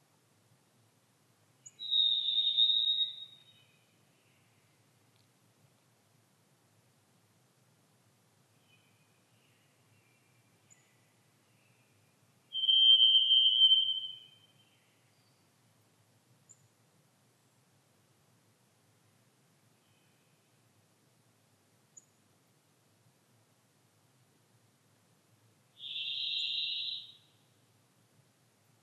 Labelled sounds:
Varied Thrush (Ixoreus naevius)
- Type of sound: song